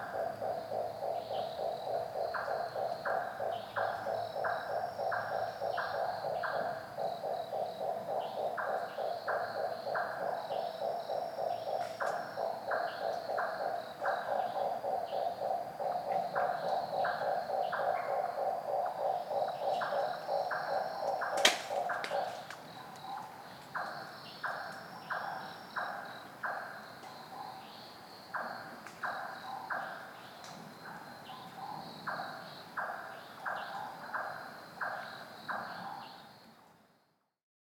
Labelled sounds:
Large-tailed Nightjar (Caprimulgus macrurus)
- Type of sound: song